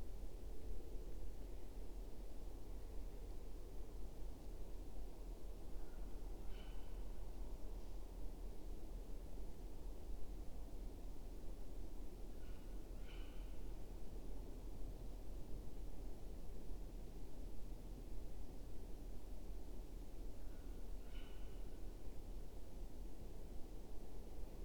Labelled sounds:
Great Grey Owl (Strix nebulosa)
- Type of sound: song